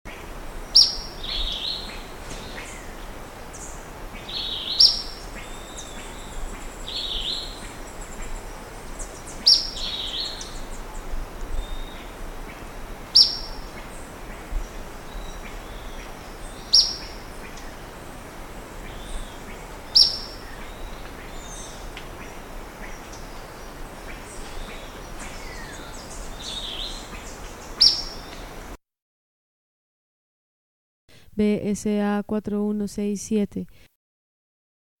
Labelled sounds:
Ornate Flycatcher (Myiotriccus ornatus)
- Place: Territorio Kofán, Cuenca alta de los ríos Rumiyaco y Ranchería-Maloca Taita Querubín, Colombia
- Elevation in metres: 800
- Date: 1998-01-09